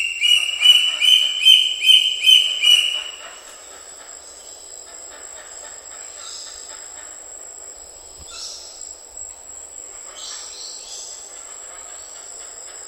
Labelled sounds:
Moluccan Goshawk (Accipiter henicogrammus)
- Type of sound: song